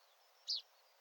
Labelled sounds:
Richard's Pipit (Anthus richardi)
- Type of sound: bird in hand, call
- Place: Labruguière, Tarn, Occitanie, France
- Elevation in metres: 220
- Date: 2019-04-14 09:10
- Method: field recording, in the hand
- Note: Bird ringed J29